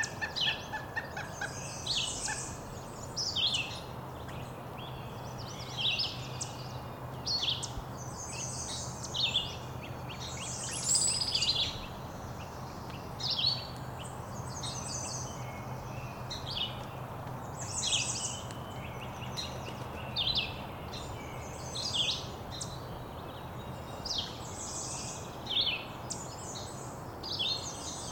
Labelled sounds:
Brown-headed Cowbird (Molothrus ater)